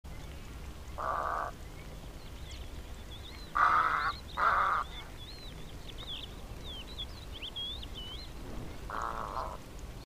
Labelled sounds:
Little Egret (Egretta garzetta)
- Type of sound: call
- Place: salinas de bonanza, sanlúcar de barrameda, cádiz, andalucía, Spain
- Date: 2016-06-18